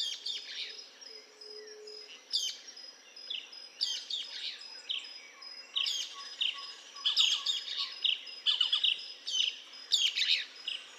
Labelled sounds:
Social Flycatcher (Myiozetetes similis)